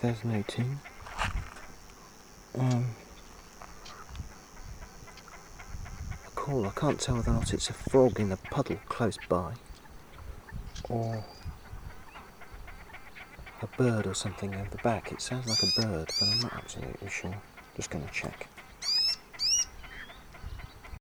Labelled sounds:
African Snipe (Gallinago nigripennis)
- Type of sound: call